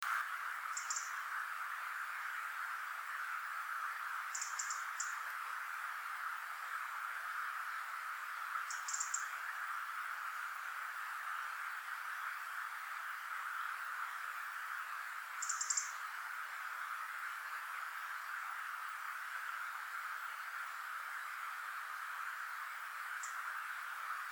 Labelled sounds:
European Robin (Erithacus rubecula)
- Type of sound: call
- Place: Augsburg, Siebentischwald, east of past Behringer Hof, Germany
- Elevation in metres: 500
- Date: 2017-08-15 05:30
- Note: "'ticking' call" -- in mixed forest -- sound was trapped [NO bird seen!!] ..habi:'TANE.a-TÜ-REWE' ---- this is a 4 days lasting try to record BIRDS IN MOULT. -...i fastened my recorder on a little tree, in a seldom of humans entered place in mixed forest -- ...sorry for the 'not so nice' acustis-noise-polution: this is a waterfall of river Lech -- ( ...and cars and train of some km's away routs)